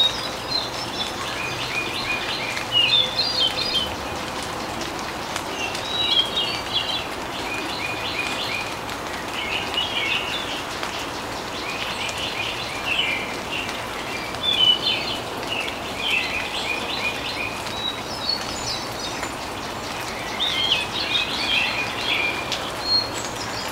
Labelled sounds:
Hermit Thrush (Catharus guttatus)
- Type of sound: song